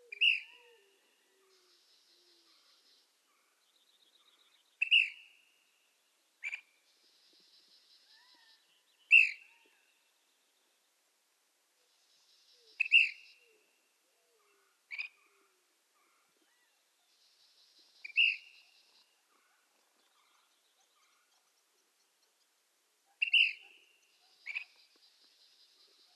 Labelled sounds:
Ash-throated Flycatcher (Myiarchus cinerascens)